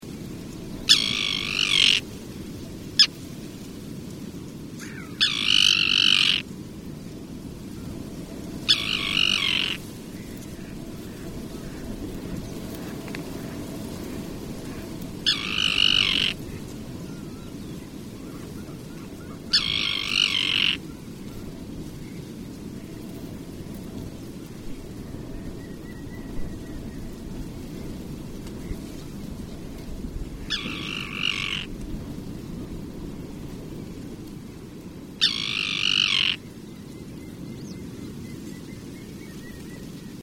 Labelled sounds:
Common Tern (Sterna hirundo)
- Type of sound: flight call
- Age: adult
- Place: Delta de l'Ebre, El Montsià, Catalunya, Spain
- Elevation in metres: 0
- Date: 2021-04-30 18:00